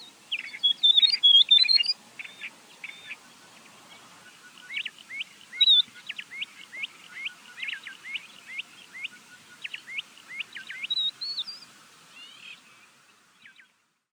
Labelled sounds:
Large-billed Lark (Galerida magnirostris)
- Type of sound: song